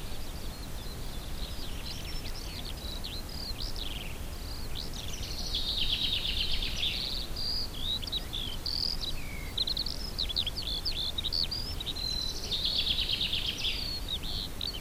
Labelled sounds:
Eurasian Skylark (Alauda arvensis)
- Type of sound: song